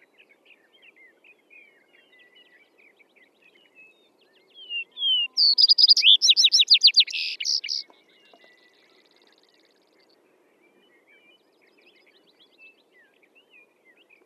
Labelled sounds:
Vesper Sparrow (Pooecetes gramineus)
- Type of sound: song